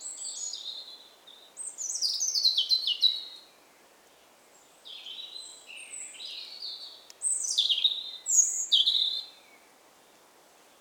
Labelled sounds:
European Robin (Erithacus rubecula)